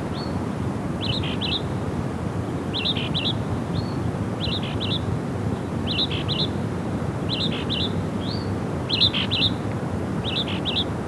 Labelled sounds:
Sierran Elaenia (Elaenia pallatangae)
- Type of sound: dawn song